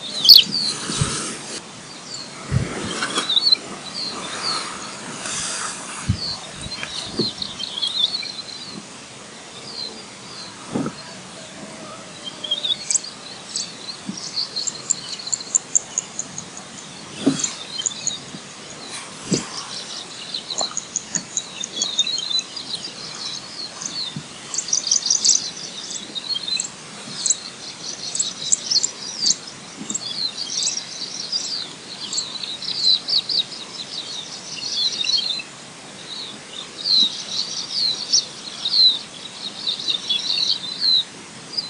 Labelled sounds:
Large-billed Lark (Galerida magnirostris)
- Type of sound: song